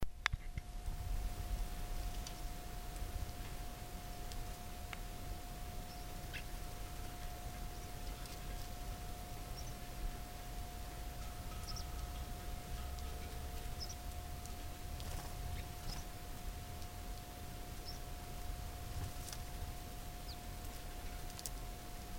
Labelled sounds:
Grey-crowned Rosy Finch (Leucosticte tephrocotis)
- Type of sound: call
- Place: Kevin Rim, Toole County, Montana, United States
- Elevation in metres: 1200
- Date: 2014-12-04 11:25